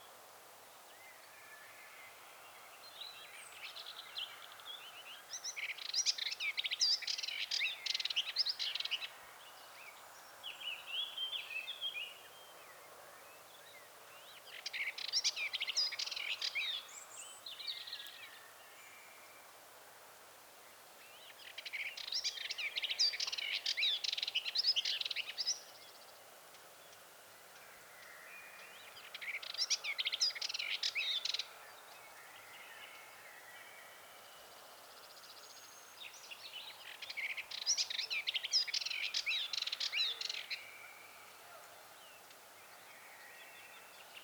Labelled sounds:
Sardinian Warbler (Curruca melanocephala)
- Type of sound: song